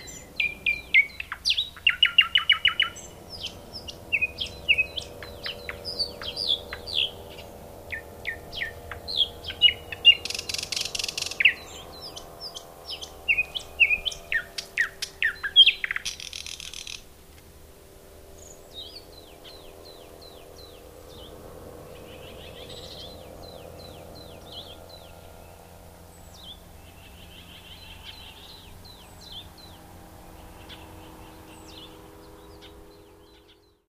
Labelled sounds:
Thrush Nightingale (Luscinia luscinia)
- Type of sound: Song